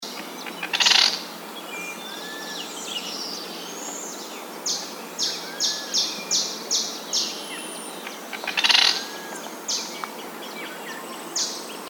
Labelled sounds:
Slaty Elaenia (Elaenia strepera)
- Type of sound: song
- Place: Abra Santa Laura, Salta, Argentina
- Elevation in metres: 1520
- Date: 2006-12-04 17:18
- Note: I don't know what the loud call is at 4.6s